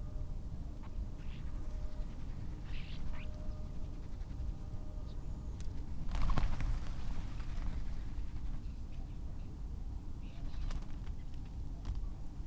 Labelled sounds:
Common Starling (Sturnus vulgaris)